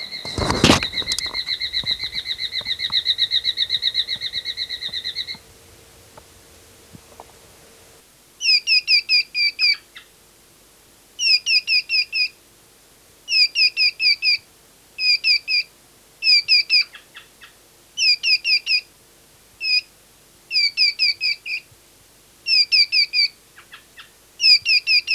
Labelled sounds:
Paramillo Tapaculo (Scytalopus canus)